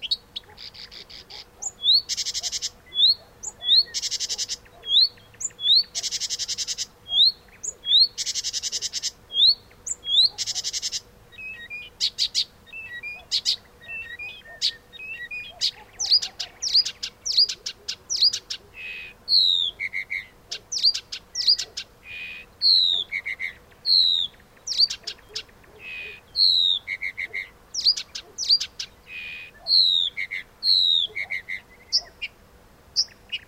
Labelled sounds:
Blyth's Reed Warbler (Acrocephalus dumetorum)
- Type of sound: song